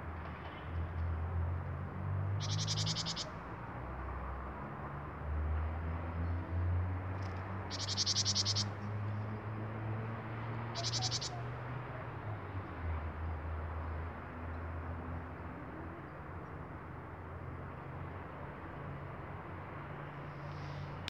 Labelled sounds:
Great Tit (Parus major)
- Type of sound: alarm call